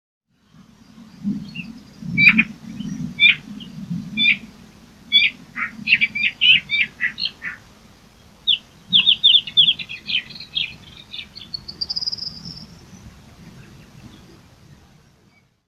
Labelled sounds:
Isabelline Wheatear (Oenanthe isabellina)
- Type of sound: song
- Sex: male
- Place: Prechnika, Strelcha, Pazardzhik Province, Bulgaria
- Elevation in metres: 600
- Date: 2016-05-30 16:28